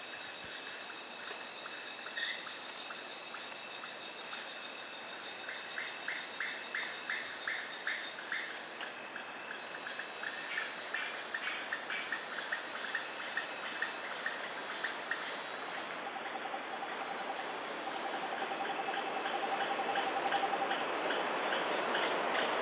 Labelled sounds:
Black-capped Screech Owl (Megascops atricapilla)
- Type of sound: song